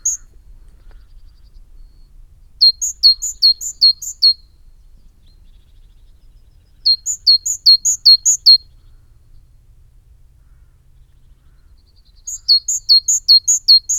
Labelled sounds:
Great Tit (Parus major)
- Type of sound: song
- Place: Ryedale District (near West Lutton), North Yorkshire, England, United Kingdom
- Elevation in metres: 100
- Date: 2011-04-03 08:10